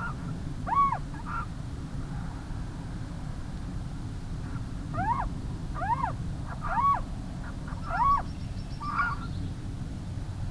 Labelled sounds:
Little Owl (Athene noctua)